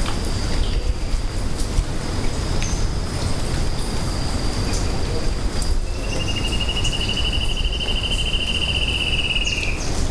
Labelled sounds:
Spot-backed Antshrike (Hypoedaleus guttatus)
- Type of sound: song